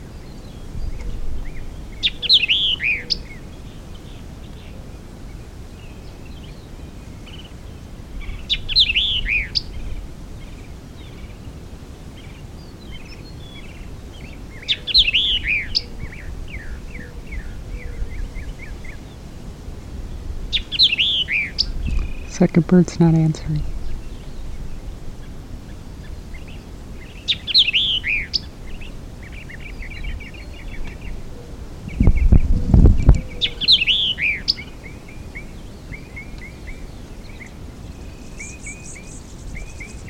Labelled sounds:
White-eyed Vireo (Vireo griseus)
- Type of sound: song